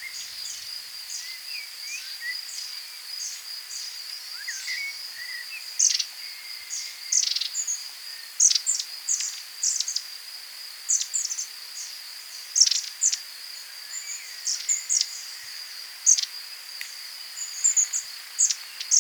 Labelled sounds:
Long-tailed Tit (Aegithalos caudatus)
- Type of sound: call